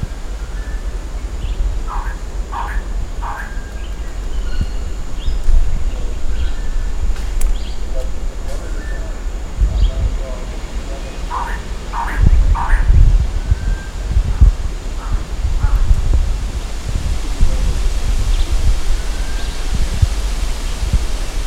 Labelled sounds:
Elegant Trogon (Trogon elegans)